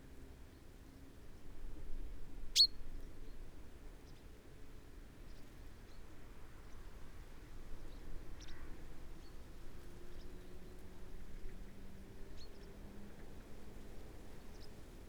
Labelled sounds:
Common Chaffinch (Fringilla coelebs)
- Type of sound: call
- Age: adult
- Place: Ryedale District (near West Lutton), North Yorkshire, England, United Kingdom
- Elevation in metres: 100
- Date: 2021-11-21 07:05